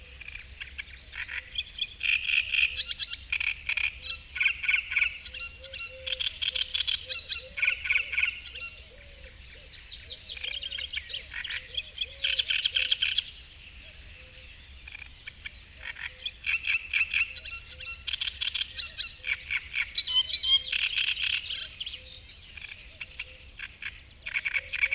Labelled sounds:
Marsh Frog (Pelophylax ridibundus)
- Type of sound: advertisement call